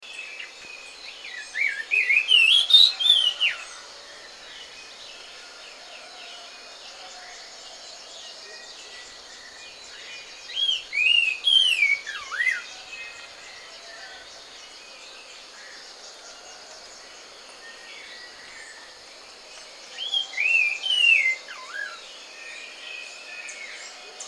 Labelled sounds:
Nava's Wren (Hylorchilus navai)
- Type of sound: song
- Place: Reserva de la Biosfera Selva el Ocote, Chiapas, Mexico
- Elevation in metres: 950
- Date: 2015-03-22 06:21